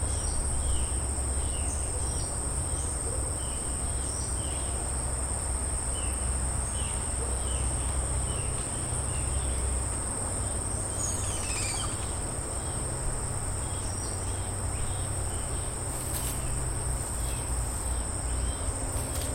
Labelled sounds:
Crested Oropendola (Psarocolius decumanus)
- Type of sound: song
- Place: Villavicencio, Meta, Colombia
- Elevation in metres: 440
- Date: 2016-10-12 07:30
- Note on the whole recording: Second cut of the same individual as XC389654